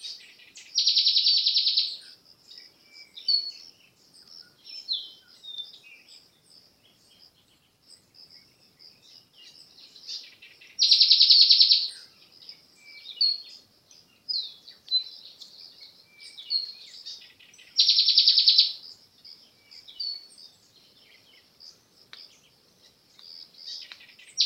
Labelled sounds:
House Wren (Troglodytes aedon)
- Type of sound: song